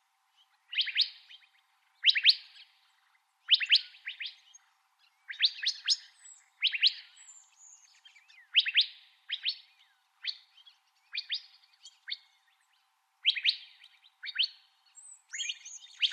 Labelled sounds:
Curve-billed Thrasher (Toxostoma curvirostre)